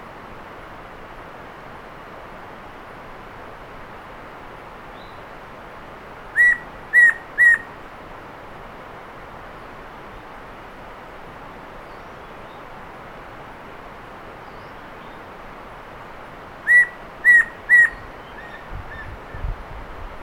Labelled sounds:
Red-and-white Antpitta (Grallaria erythroleuca)
- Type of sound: song